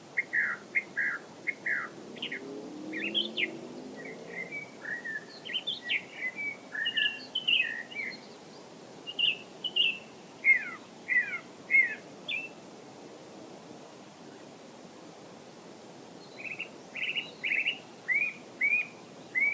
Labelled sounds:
Song Thrush (Turdus philomelos)
- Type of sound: song